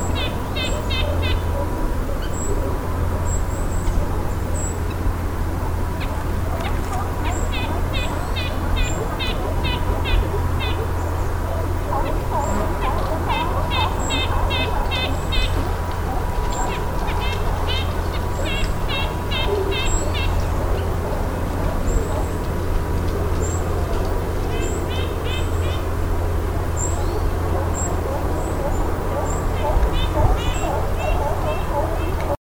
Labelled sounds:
Red-breasted Nuthatch (Sitta canadensis)
- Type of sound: call